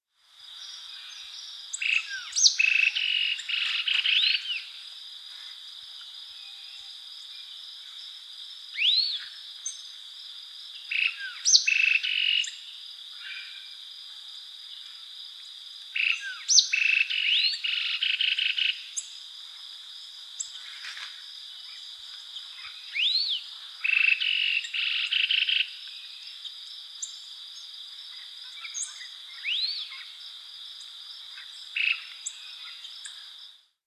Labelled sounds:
Bronze-green Euphonia (Euphonia mesochrysa)
- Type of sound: song
- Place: Abra Patricia road, San Martín, Peru
- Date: 2008-01-04 09:15
- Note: ID certainty 100%. (Archiv. tape 526 side A track 22 seq. A)